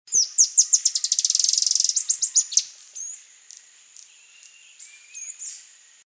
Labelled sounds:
Ash-winged Antwren (Euchrepomis spodioptila)
- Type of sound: song
- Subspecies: spodioptila
- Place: Rio Grande, Sierra de Imataca, Bolívar, Venezuela
- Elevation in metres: 300
- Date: 2009-03-29